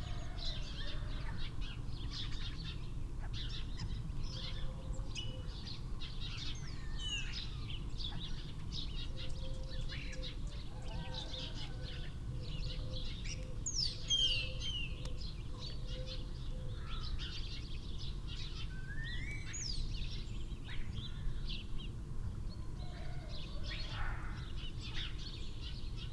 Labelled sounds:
Common Starling (Sturnus vulgaris)